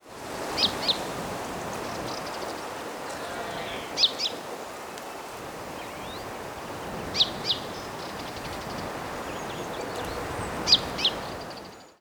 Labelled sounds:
Common Chaffinch (Fringilla coelebs)
- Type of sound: call
- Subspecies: spodiogenys
- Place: Forêt de Teboursouk, Teboursouk, Beja, Tunisia
- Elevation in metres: 460
- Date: 2016-02-05 13:30